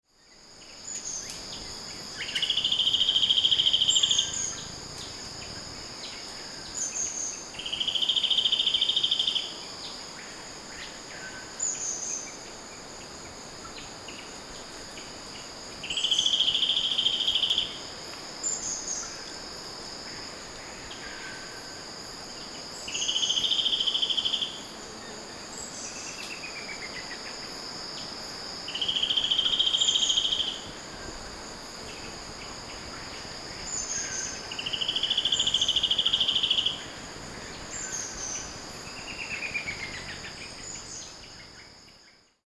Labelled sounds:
Trilling Gnatwren (Ramphocaenus melanurus)
- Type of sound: song
- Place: French Guiana Mont Itoupé, French Guiana
- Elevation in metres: 500
- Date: 2010-10-09